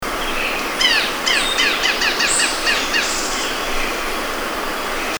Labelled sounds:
Grey-hooded Flycatcher (Mionectes rufiventris)
- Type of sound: canto
- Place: Tecnotruta - Santa Marta, Ibitirama-ES, Espírito Santo, Brazil
- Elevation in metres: 1100
- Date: 2016-09-25 10:05